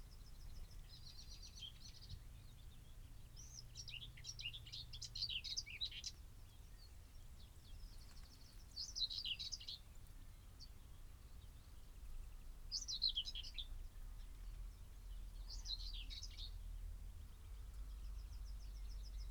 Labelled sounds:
Common Whitethroat (Curruca communis)
- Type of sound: song